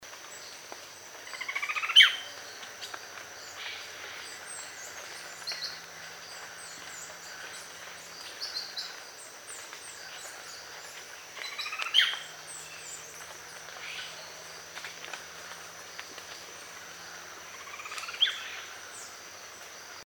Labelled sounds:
Greyish Mourner (Rhytipterna simplex)
- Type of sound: song
- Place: Reserva Natural da Vale do Rio Doce, ES, Brazil
- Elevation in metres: 40
- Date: 2004-03-15 07:27